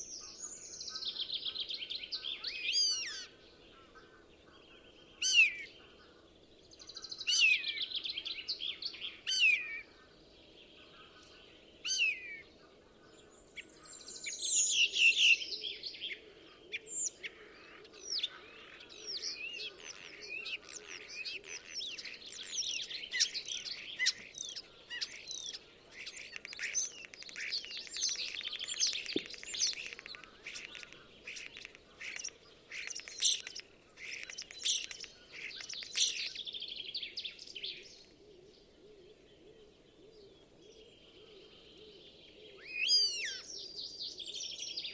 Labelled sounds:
Common Starling (Sturnus vulgaris)
- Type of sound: song